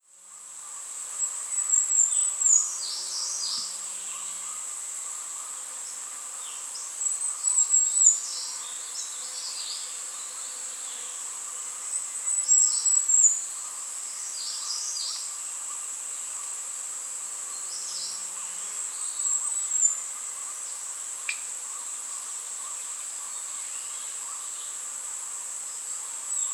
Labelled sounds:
Chestnut-crowned Warbler (Phylloscopus castaniceps)
- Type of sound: song
- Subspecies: collinsi
- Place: Jeep track 2km NE of Sun Ju, Doi Lang, Thailand
- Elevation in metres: 2100
- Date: 2019-02-21 10:18